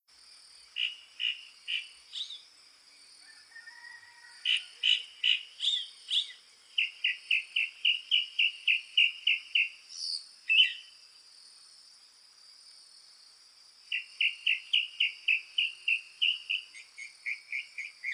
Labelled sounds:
Chalk-browed Mockingbird (Mimus saturninus)
- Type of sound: song
- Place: Doutor Pedrinho, Doutor Pedrinho, Santa Catarina, Brazil
- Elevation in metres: 500
- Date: 2012-07-22 16:24